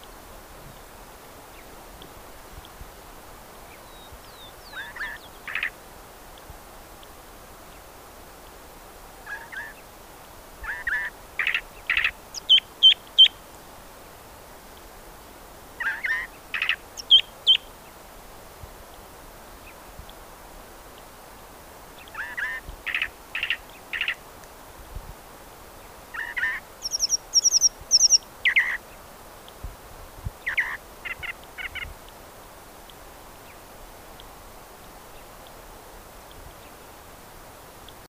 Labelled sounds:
Patagonian Mockingbird (Mimus patagonicus)
- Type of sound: song